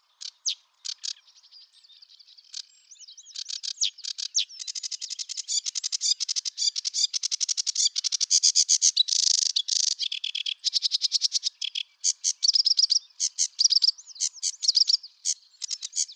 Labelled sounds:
Sedge Warbler (Acrocephalus schoenobaenus)
- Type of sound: song